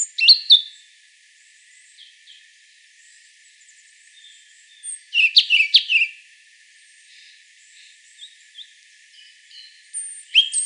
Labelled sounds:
European Robin (Erithacus rubecula)
- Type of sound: song